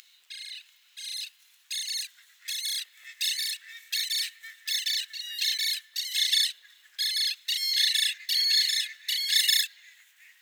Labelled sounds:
Southern Lapwing (Vanellus chilensis)
- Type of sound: alarm call
- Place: Punta Arenas, Magallanes, Magallanes y la Antártica Chilena, Chile
- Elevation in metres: 10
- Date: 2023-12-08 08:00